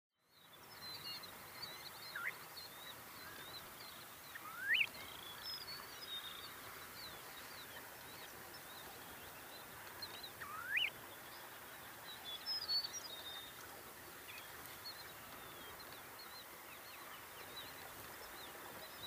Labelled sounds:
Snowy Plover (Charadrius nivosus)
- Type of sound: call
- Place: Quivira NWR, Stafford County, Kansas, United States
- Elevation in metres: 550
- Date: 2015-05-24 12:07
- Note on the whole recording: distant bird on the edge of a pond